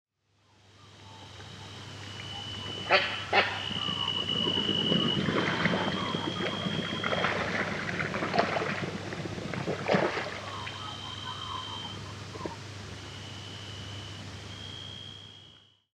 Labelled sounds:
Black-tailed Nativehen (Tribonyx ventralis)
- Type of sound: call
- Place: Mount Wood Homestead area, Sturt NP, New South Wales, Australia
- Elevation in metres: 130
- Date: 2020-08-29 04:30